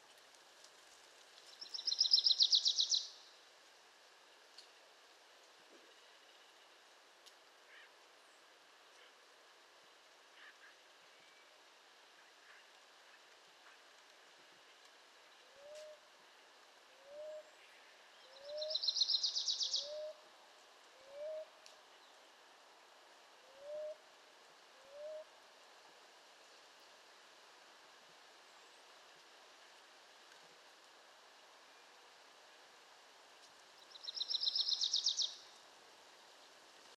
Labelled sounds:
Grace's Warbler (Setophaga graciae)
- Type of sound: song